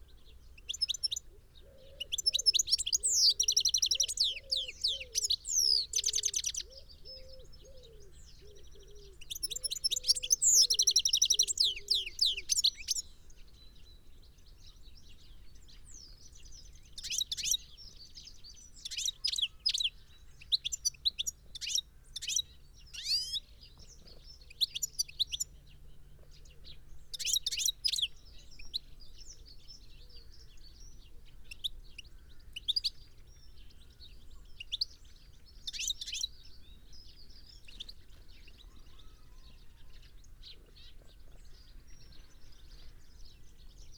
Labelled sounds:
European Goldfinch (Carduelis carduelis)